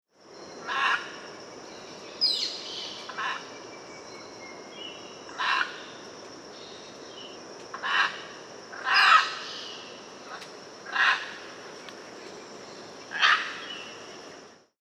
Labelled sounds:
Scarlet Macaw (Ara macao)
- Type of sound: call
- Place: Tarcoles mangroves, Puntarenas, Costa Rica
- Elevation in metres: 0
- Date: 2010-03-23 15:45